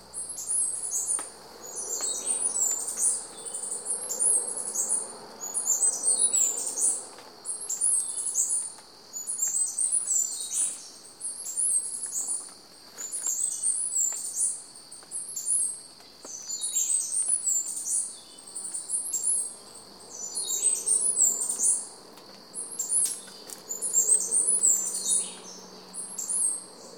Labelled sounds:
Costa Rican Brushfinch (Arremon costaricensis)
- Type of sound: song